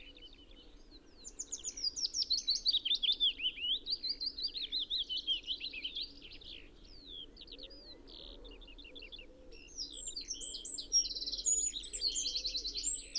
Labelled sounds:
Willow Warbler (Phylloscopus trochilus)
- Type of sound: song